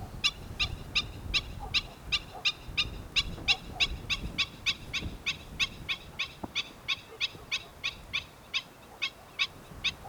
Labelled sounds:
Black-winged Stilt (Himantopus himantopus)